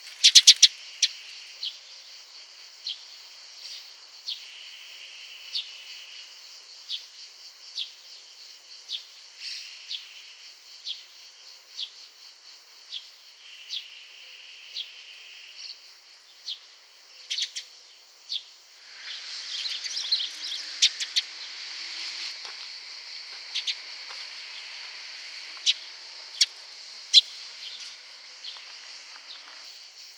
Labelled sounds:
Eurasian Tree Sparrow (Passer montanus)
- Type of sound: call, flight call
- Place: Saint-Pons-de-Mauchiens, Hérault, Occitanie, France
- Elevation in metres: 90
- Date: 2017-07-02 09:00